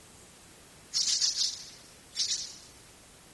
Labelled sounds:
Brown-winged Whistling Thrush (Myophonus castaneus)
- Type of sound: call
- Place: Mount Kerinci, West Sumatra, Sumatra, Indonesia
- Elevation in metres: 2100
- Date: 2015-02-24 17:00